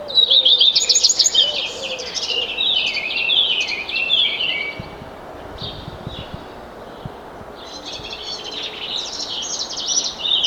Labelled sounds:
Common Redstart (Phoenicurus phoenicurus)
- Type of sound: song